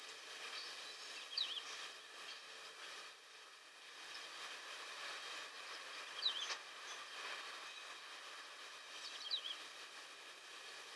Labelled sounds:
Woodlark (Lullula arborea)
- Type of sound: nocturnal flight call
- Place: Plaça Vila VNG - Catalunya, Spain
- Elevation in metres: 20
- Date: 2021-10-12 07:30